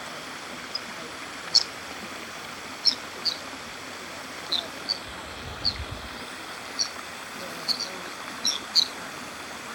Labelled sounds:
Whiskered Tern (Chlidonias hybrida)
- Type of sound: call
- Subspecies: javanicus
- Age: adult
- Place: Fogg Dam, Litchfield Municipality, Northern Territory, Australia
- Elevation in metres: 10
- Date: 2021-05-02 08:37
- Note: call made while circling over water hunting